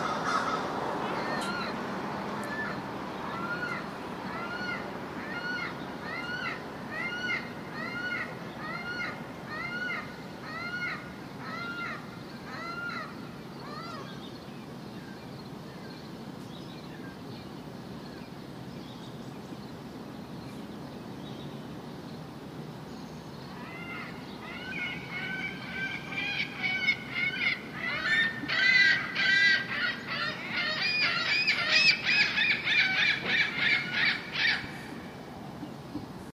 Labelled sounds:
Ring-billed Gull (Larus delawarensis)
- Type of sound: call